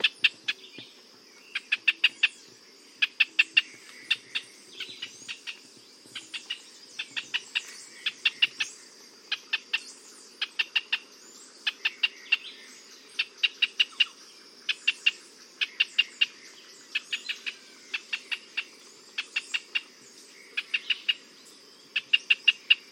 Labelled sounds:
Pinto's Spinetail (Synallaxis infuscata)
- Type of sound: call
- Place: Lagoa dos Gatos, Pernambuco, Brazil
- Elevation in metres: 550
- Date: 2017-03-11 07:00